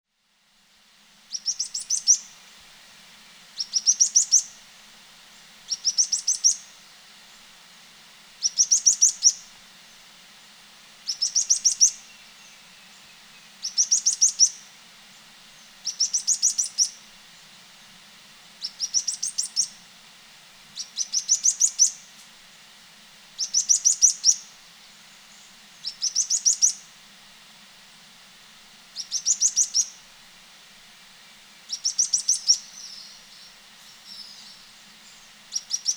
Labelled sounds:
Streaked Xenops (Xenops rutilans)
- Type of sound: canto
- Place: Mata dos Caetés, Vargem Alta-ES, Espírito Santo, Brazil
- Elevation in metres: 940
- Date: 2017-07-13 07:10